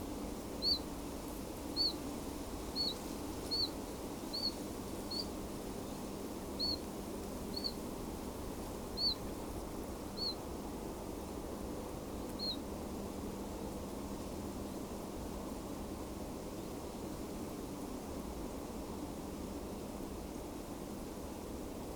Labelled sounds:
Common Chiffchaff (Phylloscopus collybita)
- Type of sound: call